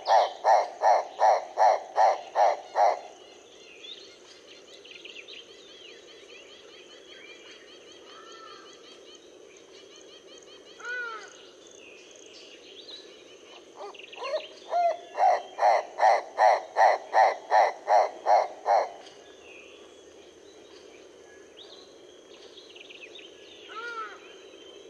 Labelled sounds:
Livingstone's Turaco (Tauraco livingstonii)
- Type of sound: song